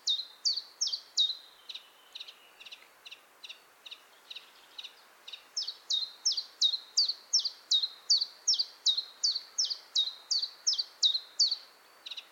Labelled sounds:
Common Chiffchaff (Phylloscopus collybita)
- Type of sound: song